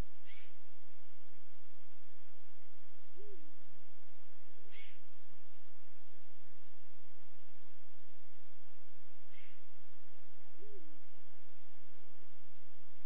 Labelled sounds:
Eurasian Eagle-Owl (Bubo bubo)